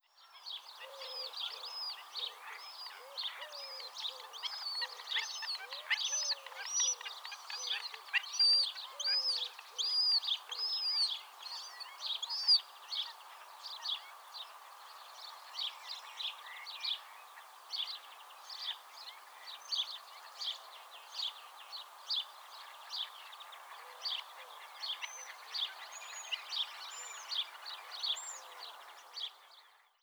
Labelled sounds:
Western Marsh Harrier (Circus aeruginosus)
- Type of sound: call
- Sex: female
- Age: adult
- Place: León (near Chozas de Arriba), León, Castilla y León, Spain
- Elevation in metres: 900
- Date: 2023-04-22 20:00
- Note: Female calling interacting with the male